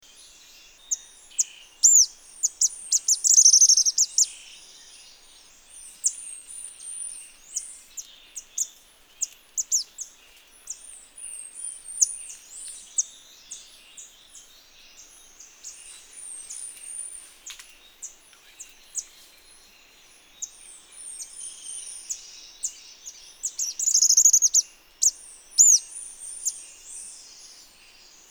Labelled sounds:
Variegated Bristle Tyrant (Pogonotriccus poecilotis)
- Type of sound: dawn song
- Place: Santa Cecilia track, above Paquisha, Zamora-Chinchipe, Ecuador
- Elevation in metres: 1700
- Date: 2011-08-09 06:10